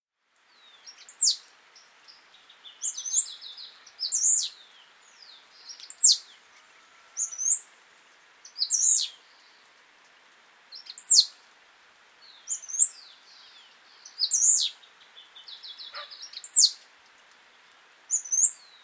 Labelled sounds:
Grey-browed Brushfinch (Arremon assimilis)